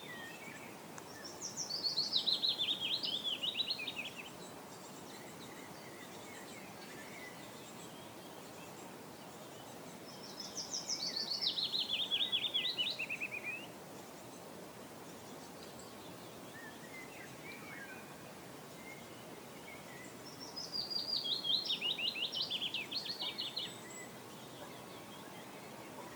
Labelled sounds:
Willow Warbler (Phylloscopus trochilus)
- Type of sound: song